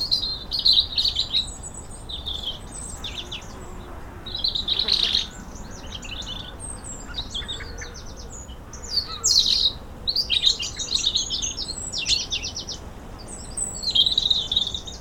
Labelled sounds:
European Robin (Erithacus rubecula)